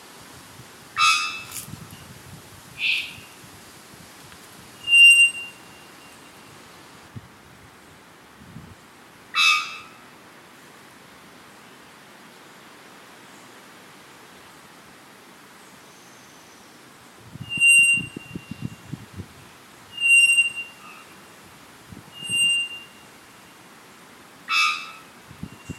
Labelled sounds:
Three-wattled Bellbird (Procnias tricarunculatus)
- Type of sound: song
- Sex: male
- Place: Children's Eternal Rain Forest Bajo del Tigre, Costa Rica
- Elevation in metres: 1300
- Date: 2019-03-21 10:00